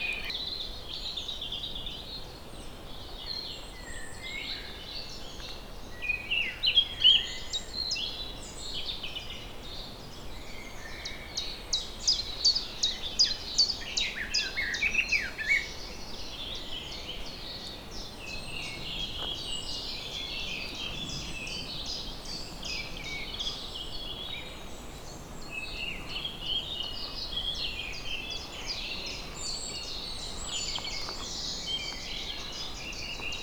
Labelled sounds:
Garden Warbler (Sylvia borin)
- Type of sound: song